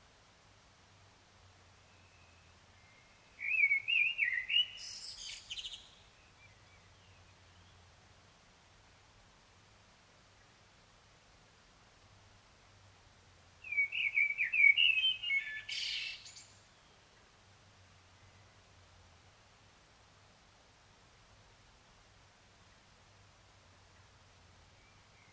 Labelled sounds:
Common Blackbird (Turdus merula)
- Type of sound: song